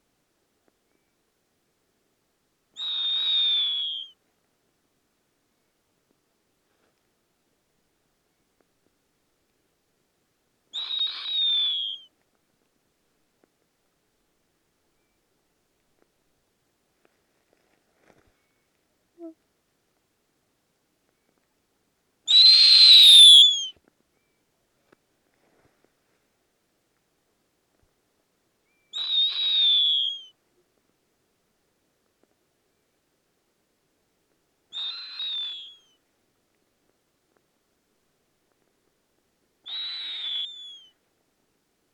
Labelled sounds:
Snowy Owl (Bubo scandiacus)